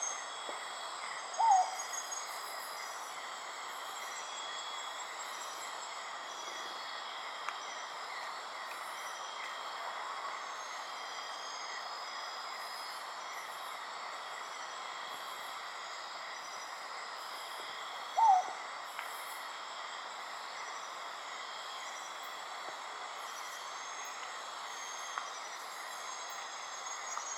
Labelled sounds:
Collared Scops Owl (Otus lettia)
- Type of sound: song
- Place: Taman Negara NP (near Kuala Tahan), Pahang, Malaysia Pennisular, Malaysia
- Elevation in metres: 90
- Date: 2020-02-15 21:45
- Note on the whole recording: conopy walk; breaks between calls in sec.: 17, 24, 13, 40, 17, 17